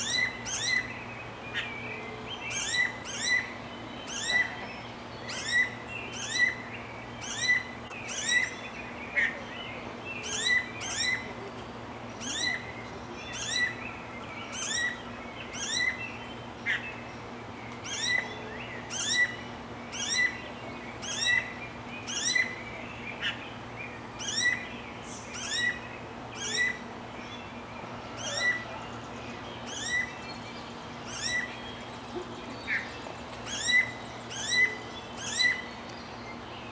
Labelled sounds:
White-throated Thrush (Turdus assimilis)
- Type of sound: song
- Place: Parque El Boqueron, El Salvador
- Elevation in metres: 1800
- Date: 2016-04-27 13:30
- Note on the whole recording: Mucha actividad de la especie, vocalizando